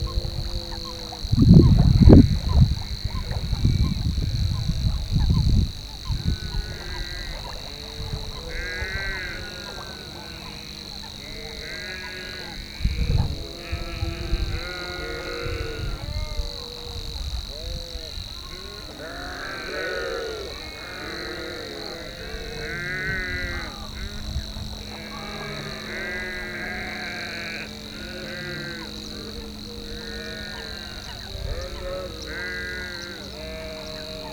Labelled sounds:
Savi's Warbler (Locustella luscinioides)
- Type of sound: song